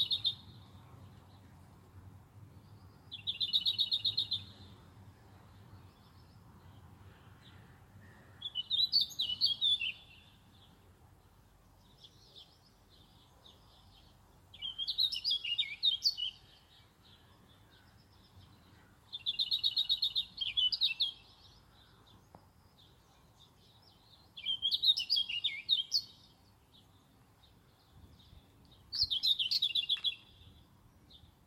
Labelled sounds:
Common Whitethroat (Curruca communis)